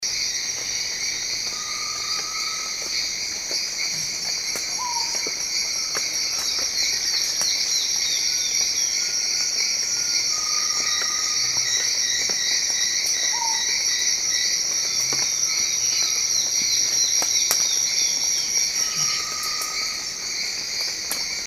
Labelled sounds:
Grey Tinamou (Tinamus tao)
- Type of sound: song, tremolo song
- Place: Tapajos National Forest, Bacia 363, Santarem, Brazil
- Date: 2011-01-26 06:50